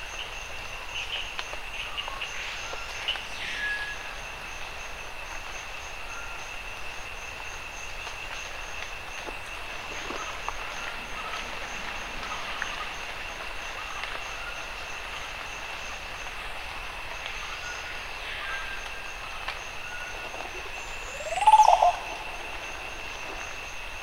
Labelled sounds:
Green Oropendola (Psarocolius viridis)
- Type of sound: song